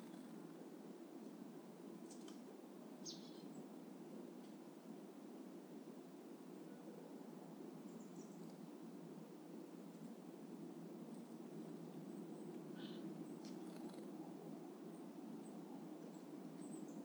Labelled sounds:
Marsh Tit (Poecile palustris)
- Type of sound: call